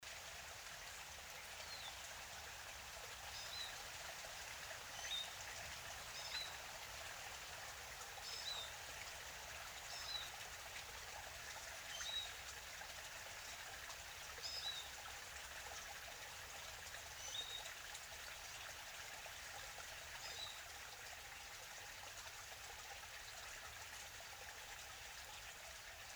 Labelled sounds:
Eurasian Siskin (Spinus spinus)
- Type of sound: call, flight call
- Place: arroyo bejarano, córdoba, andalucía, Spain
- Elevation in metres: 420
- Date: 2017-11-06
- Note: grabado en bosque de rivera cerca de arroyo